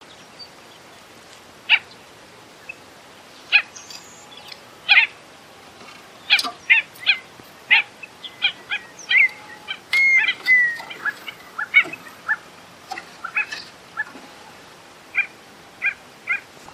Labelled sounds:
White-backed Stilt (Himantopus melanurus)
- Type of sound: song
- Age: adult
- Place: Santa Rita do Novo Destino, Goiás, Chácara Jayrson, Brazil
- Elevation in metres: 500
- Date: 2021-09-08 7:14